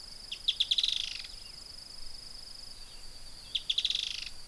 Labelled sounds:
Firewood-gatherer (Anumbius annumbi)
- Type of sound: song
- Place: Parque Nacional Serra da Canastra, São Roque de Minas, MG, Brazil
- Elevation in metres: 1100
- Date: 2017-01-07 05:00
- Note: Recorder: Songmeter SM2+ / Microphone: SMX-II / Amplified by factor 6.0 with Raven Pro 1.6 software. Data used in the recorder's undergraduate thesis. Universidade Federal do Rio Grande do Norte, Brazil. Part of the sound collection of the Laboratory of Bioacoustics (LaB), UFRN, Brazil